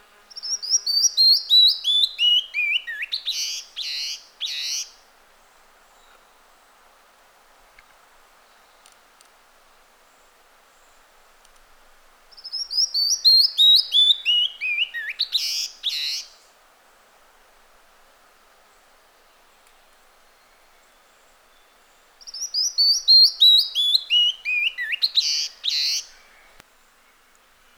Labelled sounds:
Canyon Wren (Catherpes mexicanus)
- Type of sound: song